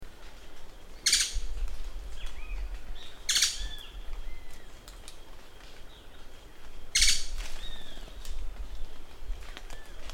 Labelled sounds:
Grey-hooded Attila (Attila rufus)
- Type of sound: call
- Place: Reserva Ecológica de Guapi Açu (REGUA), RJ, Brazil
- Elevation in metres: 30
- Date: 2014-08-06 06:30
- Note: 'Zip' calls from easily agitated bird along Brown Trail north of main wetlands